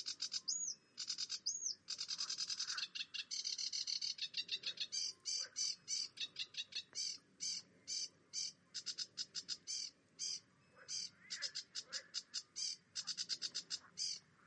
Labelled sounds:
Sedge Warbler (Acrocephalus schoenobaenus)
- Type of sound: song